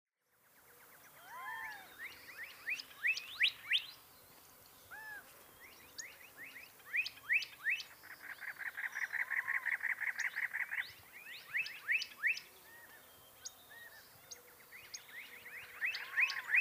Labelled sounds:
Pyrrhuloxia (Cardinalis sinuatus)
- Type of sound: song
- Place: bird feeders on Foothills Road, Portal, Arizona, United States
- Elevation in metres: 1400
- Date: 2015-03-30 11:38